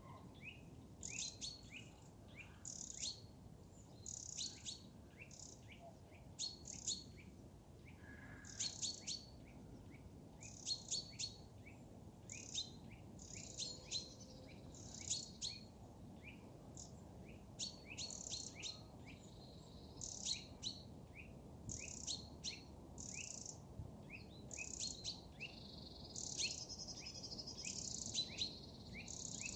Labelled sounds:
Eurasian Wren (Troglodytes troglodytes)
- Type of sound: alarm call